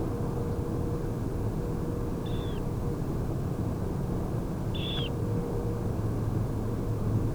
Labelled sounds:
Dunlin (Calidris alpina)
- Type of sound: nocturnal flight call
- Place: Township Of Cavan Monaghan (near Millbrook), Peterborough County, Ontario, Canada
- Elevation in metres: 260
- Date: 2022-11-02 05:00